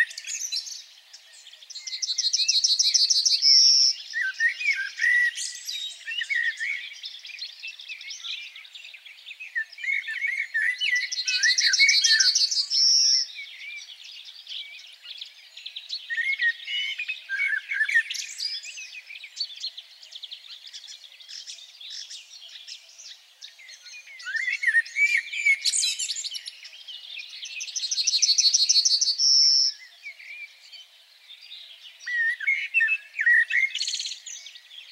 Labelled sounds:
Yellowhammer (Emberiza citrinella)
- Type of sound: song